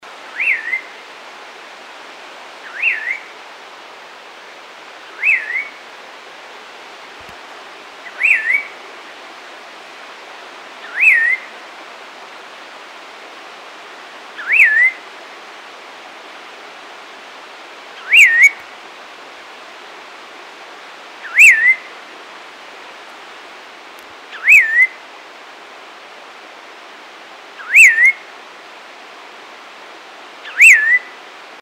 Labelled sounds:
Chestnut-crowned Laughingthrush (Trochalopteron erythrocephalum)
- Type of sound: song
- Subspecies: nigrimentum
- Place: Forest below Takstang Monastery, Paro, Bhutan
- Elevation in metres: 2600
- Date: 2012-11-03 07:30
- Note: Bird singing from mixed woodland next to the trail up to the monastery